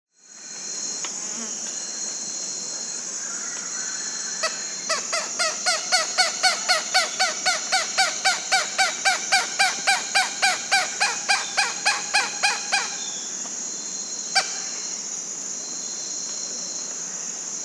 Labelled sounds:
Bicolored Hawk (Accipiter bicolor)
- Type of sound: call
- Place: Manaus. INPA tower on ZF-2, Brazil
- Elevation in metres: 110
- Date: 2017-09-29 07:30
- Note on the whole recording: Call in response to playback from an adult perched about 25 m up on dead snag, drying wings, above low canopy on foggy morning